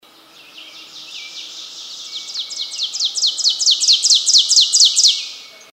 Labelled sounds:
Ovenbird (Seiurus aurocapilla)
- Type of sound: song
- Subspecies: aurocapilla
- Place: Schoolhouse Gap Trail, Great Smoky Mountains National Park, Tennessee, United States
- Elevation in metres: 500
- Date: 2012-05-02
- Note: Two birds countersinging